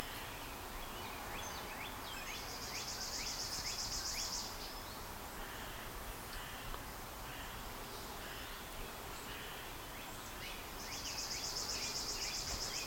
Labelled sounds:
Chipping Sparrow (Spizella passerina)
- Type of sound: song
- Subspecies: passerina
- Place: Relative's yard, Briarcliff Manor, New York, United States
- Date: 2016-05-07 16:54